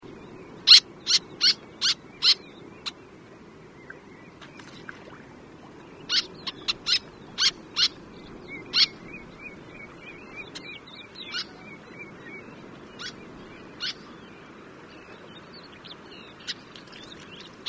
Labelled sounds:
Little Tern (Sternula albifrons)
- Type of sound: flight call
- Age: adult
- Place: Delta de l'Ebre, El Montsià, Catalunya, Spain
- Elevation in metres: 0
- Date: 2021-04-30 16:00
- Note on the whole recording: Two birds fishing in shallow waters